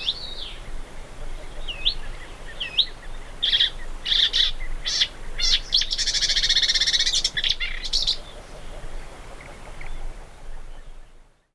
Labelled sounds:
Marsh Warbler (Acrocephalus palustris)
- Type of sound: song